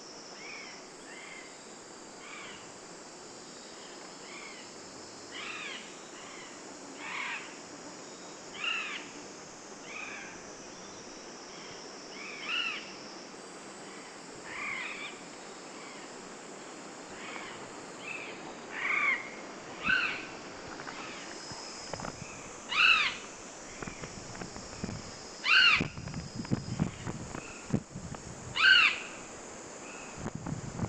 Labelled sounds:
Lidth's Jay (Garrulus lidthi)
- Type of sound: call